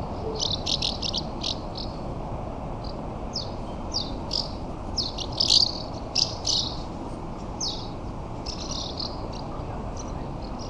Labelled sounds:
Common House Martin (Delichon urbicum)
- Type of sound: call